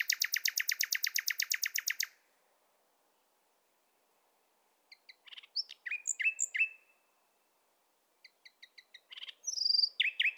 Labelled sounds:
Common Nightingale (Luscinia megarhynchos)
- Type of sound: song